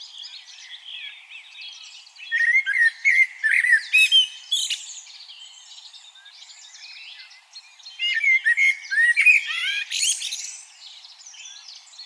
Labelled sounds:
Common Blackbird (Turdus merula)
- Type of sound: song